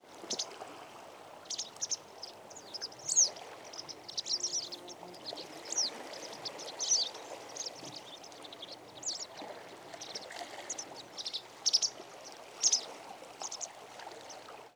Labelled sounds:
White Wagtail (Motacilla alba)
- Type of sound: call, flight call
- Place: Holmögadd, Västerbottens län, Sweden
- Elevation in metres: 0
- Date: 2018-09-09 09:00